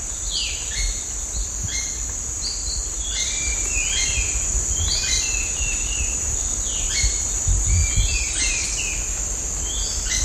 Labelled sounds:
Peruvian Warbling Antbird (Hypocnemis peruviana)
- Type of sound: song